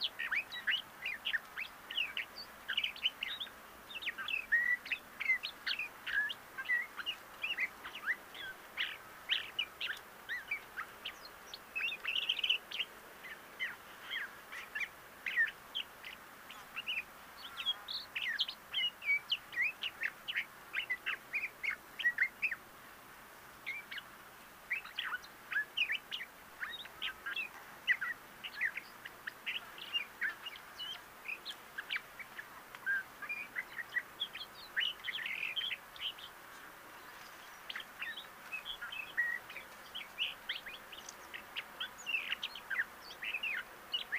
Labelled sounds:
Sage Thrasher (Oreoscoptes montanus)
- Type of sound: song